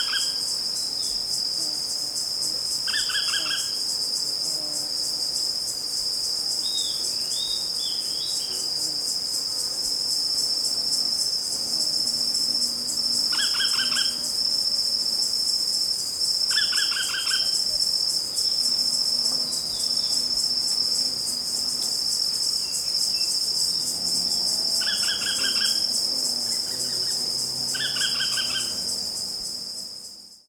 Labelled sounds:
White-eyed Foliage-gleaner (Automolus leucophthalmus)
- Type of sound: song